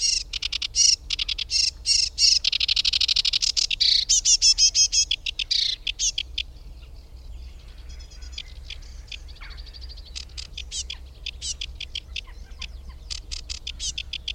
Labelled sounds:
Sedge Warbler (Acrocephalus schoenobaenus)
- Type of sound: song